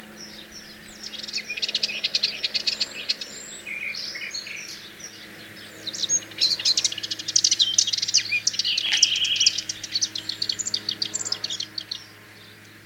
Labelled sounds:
Eastern Subalpine Warbler (Curruca cantillans)
- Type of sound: song
- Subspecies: albistriata
- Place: Riazzino, Locarno, Ticino, Switzerland
- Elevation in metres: 200
- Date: 2021-04-26 09:30